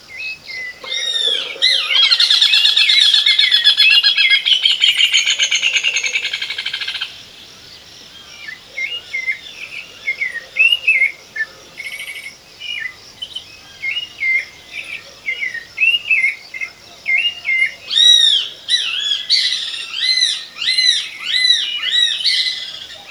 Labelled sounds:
Rufous-bellied Thrush (Turdus rufiventris)
- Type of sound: song